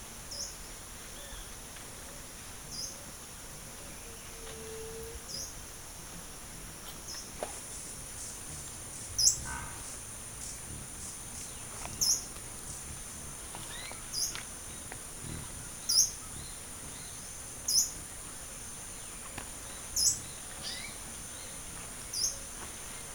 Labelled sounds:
Planalto Hermit (Phaethornis pretrei)
- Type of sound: call, flight call
- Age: adult
- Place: Estreito, Maranhão Fazenda Monte pio, Brazil
- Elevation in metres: 240
- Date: 2023-07-08 16:06
- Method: in the hand